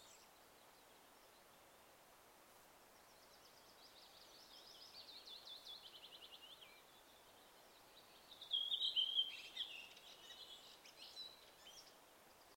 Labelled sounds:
Redwing (Turdus iliacus)
- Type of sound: song